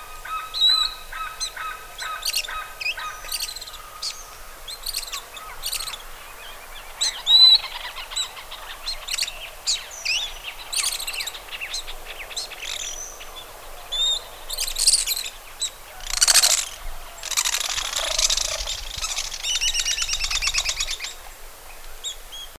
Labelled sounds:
Southern Beardless Tyrannulet (Camptostoma obsoletum)